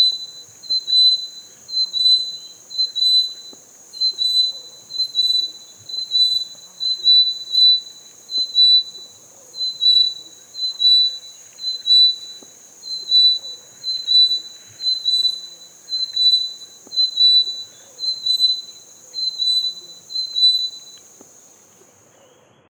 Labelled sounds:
Jameson's Wattle-eye (Platysteira jamesoni)